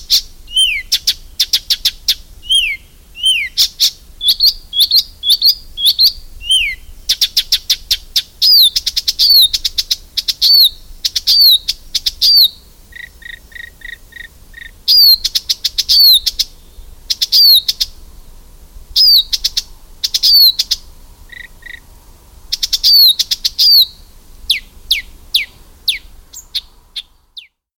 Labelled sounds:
Blyth's Reed Warbler (Acrocephalus dumetorum)
- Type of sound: song